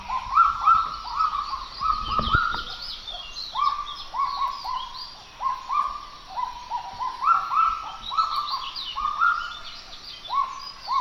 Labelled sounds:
Kagu (Rhynochetos jubatus)
- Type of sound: song
- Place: Sarraméa, Province Sud, France
- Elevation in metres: 280
- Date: 2015-02-27 05:30
- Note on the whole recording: No modification to recording. The bird started calling about 20 seconds before I started recording. This is the total length of the call. No other Kagu calls came from this area, that morning. Forest habitat, bird was on the ground maybe <30m into forest - I went into forest to search, but saw nothing. Bird(s) not seen. Most mornings there was a chorus of Kagu - singing from 4 or 5 locations in the area. This is the only time (in 7 mornings that I've stayed at the site) that birds were calling so close to the accommodation